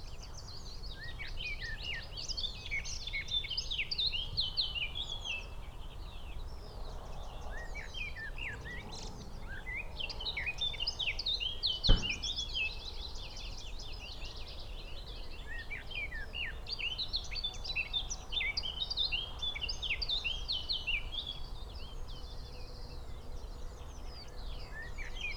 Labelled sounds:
Eurasian Blackcap (Sylvia atricapilla)
- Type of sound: song